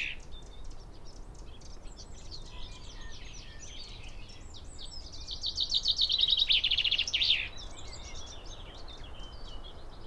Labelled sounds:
Common Chaffinch (Fringilla coelebs)
- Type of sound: song